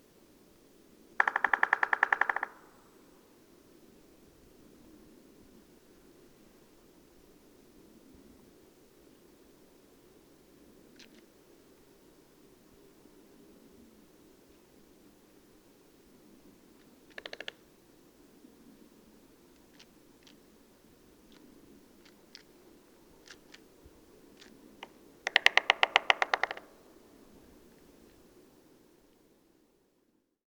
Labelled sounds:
Eurasian Three-toed Woodpecker (Picoides tridactylus)
- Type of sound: drumming